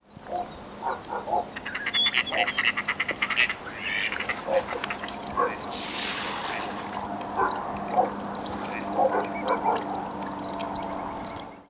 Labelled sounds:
Gadwall (Mareca strepera)
- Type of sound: call
- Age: adult
- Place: Luz de Tavira, Tavira, Faro District, Portugal
- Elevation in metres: 0
- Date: 2023-01-23 18:22